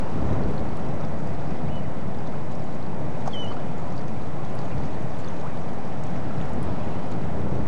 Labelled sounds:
European Golden Plover (Pluvialis apricaria)
- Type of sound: nocturnal flight call
- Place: Ballyvoge, Cork, County Cork, Ireland
- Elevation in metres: 50
- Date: 2021-10-07 03:30